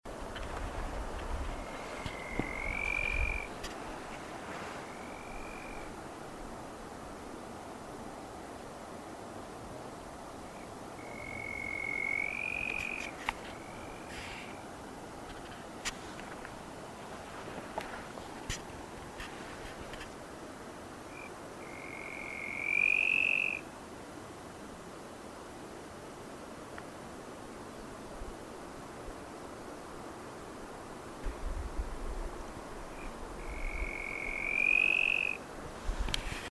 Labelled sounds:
Stripe-headed Antpitta (Grallaria andicolus)
- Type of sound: song
- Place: Abra Malaga (polilepys forest), Peru
- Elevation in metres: 3500
- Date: 2011-11-13 08:00